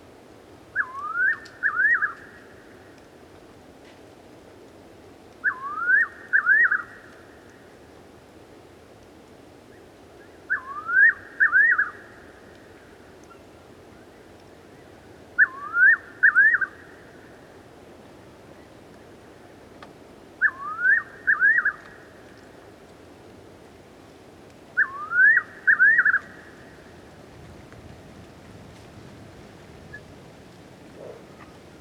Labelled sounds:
Fiery-necked Nightjar (Caprimulgus pectoralis)
- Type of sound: song